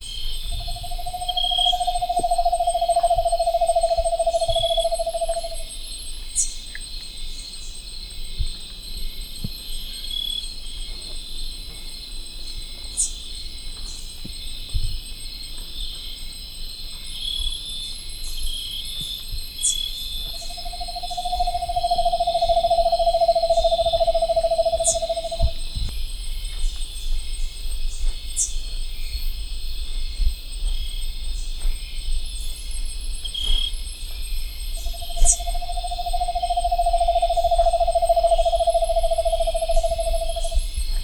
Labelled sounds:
Foothill Screech Owl (Megascops roraimae)
- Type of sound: song
- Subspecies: napensis
- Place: Wildsumaco, 5km NW Guagua Sumaco, Napo, Ecuador
- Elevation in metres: 1400
- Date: 2014-02-14 21:00